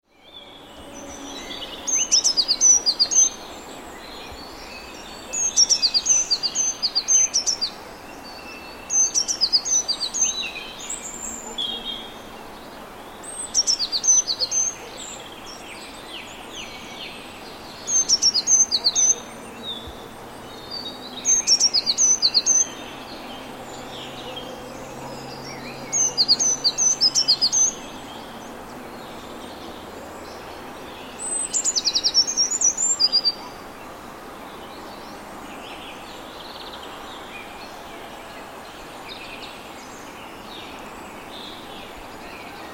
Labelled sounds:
Eurasian Blue Tit (Cyanistes caeruleus)
- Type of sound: song
- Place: Sisalde, Ames, A Coruña, Galicia, Spain
- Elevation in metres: 30
- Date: 2022-01-17 18:00